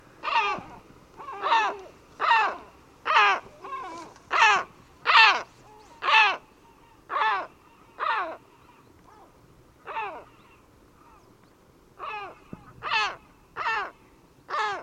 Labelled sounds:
Great Black-backed Gull (Larus marinus)
- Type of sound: flight call
- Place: Brensholmen, Tromsø, Norway
- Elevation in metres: 10
- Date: 2015-04-02 07:30
- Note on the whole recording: H6 Telinga stereo LS-XX